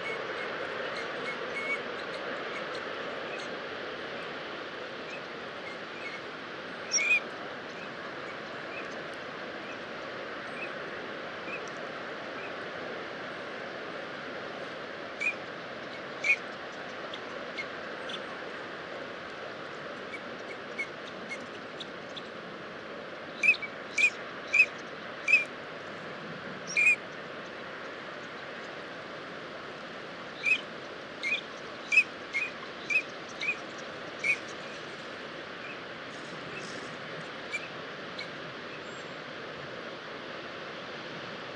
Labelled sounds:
Eurasian Teal (Anas crecca)
- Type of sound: call